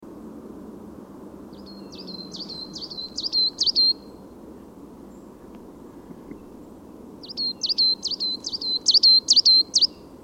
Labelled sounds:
Coal Tit (Periparus ater)
- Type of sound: song
- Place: Saint-Martin-d'Uriage, Isère, Auvergne-Rhône-Alpes, France
- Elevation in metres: 1100
- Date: 2018-12-30 08:30